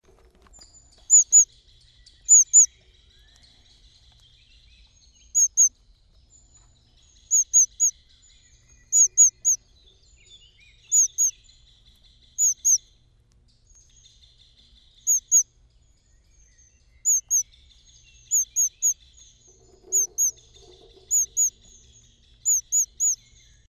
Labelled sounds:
Green Sandpiper (Tringa ochropus)
- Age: juvenile
- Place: Leoncin, Poland
- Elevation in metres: 80
- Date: 2015-05-15 17:00